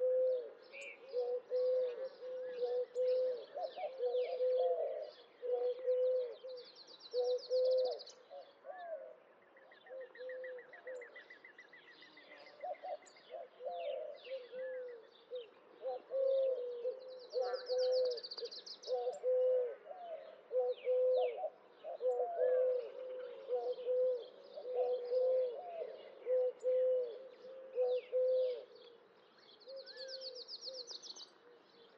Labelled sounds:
Eurasian Collared Dove (Streptopelia decaocto)